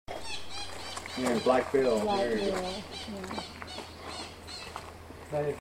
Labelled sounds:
Echo Parakeet (Psittacula eques)
- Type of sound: call
- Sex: female
- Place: Bel Ombre, Savanne, Mauritius
- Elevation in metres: 30
- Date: 2013-12-03 08:30
- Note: A female was calling from a flowering tree